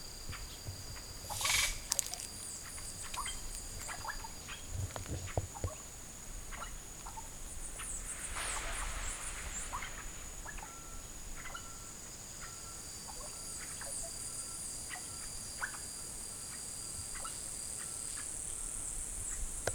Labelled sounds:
Yellow-rumped Cacique (Cacicus cela)